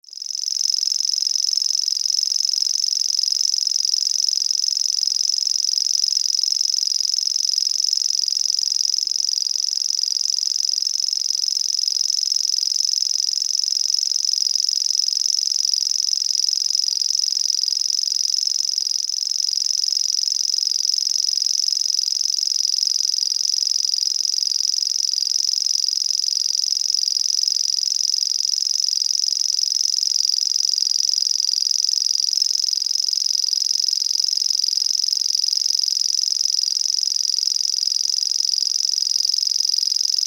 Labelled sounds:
Common Grasshopper Warbler (Locustella naevia)
- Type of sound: song
- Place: Hornborgasjön, Västra Götaland, Sweden
- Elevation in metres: 120
- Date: 1968-06-23 00:00